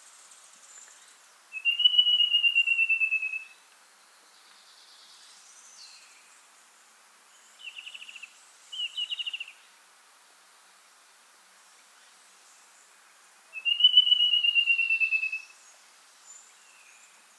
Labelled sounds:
Slaty-crowned Antpitta (Grallaricula nana)
- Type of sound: song